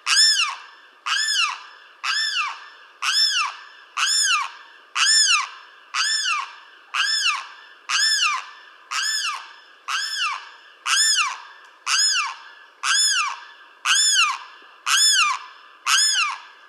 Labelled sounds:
Limpkin (Aramus guarauna)
- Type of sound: call